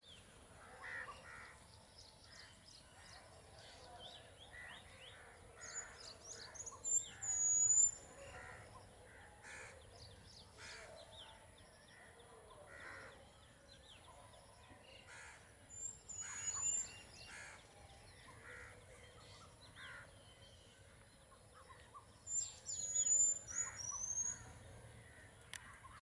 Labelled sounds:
Jerdon's Bush Lark (Mirafra affinis)
- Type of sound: song
- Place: Chennai, Kanchipuram, Tamil Nadu, India
- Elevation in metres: 20
- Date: 2018-07-01 08:30